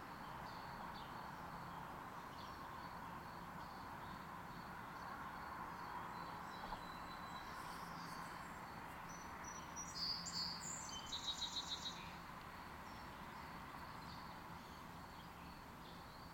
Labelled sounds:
Song Sparrow (Melospiza melodia)
- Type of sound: song